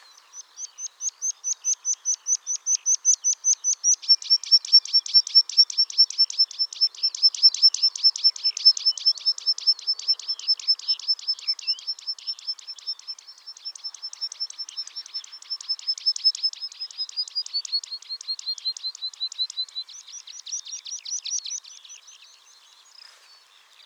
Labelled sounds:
Meadow Pipit (Anthus pratensis)
- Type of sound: song
- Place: Chavenay, Yvelines, Île-de-France, France
- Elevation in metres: 130
- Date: 2020-05-02 11:00